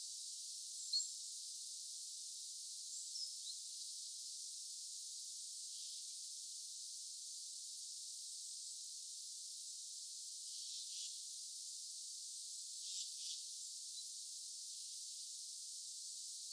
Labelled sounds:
Goldcrest (Regulus regulus)
- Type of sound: call